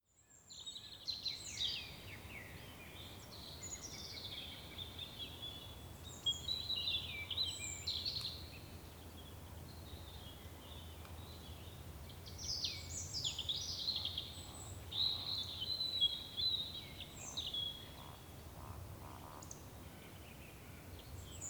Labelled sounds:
Eurasian Woodcock (Scolopax rusticola)
- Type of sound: song
- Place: Naturpark Stromberg-Heuchelberg, Baden-Württemberg, Germany
- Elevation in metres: 300
- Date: 2021-05-23 21:56
- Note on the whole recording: Roding area of Eurasian Woodcock Scolopax rusticola in mixed forest. Recording starts with distant approach of singing / calling Woodcock(s). Two singers. Extract of XC652729. Equipment: Sony PCM-D100